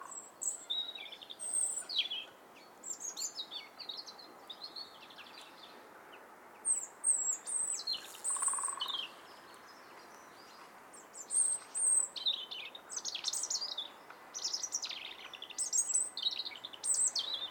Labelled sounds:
European Robin (Erithacus rubecula)
- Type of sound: song
- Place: Bernissart, Hainaut, Wallonie, Belgium
- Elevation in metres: 30
- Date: 2021-02-14 10:00
- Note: -8°, a garden with a grove Recorded: Other distinguishable species: Dendrocopos major at 0:08 Recording equipment: Seenheizer ME66 Mixpre 3 Editing: HP Filter 1000Hz , - 6db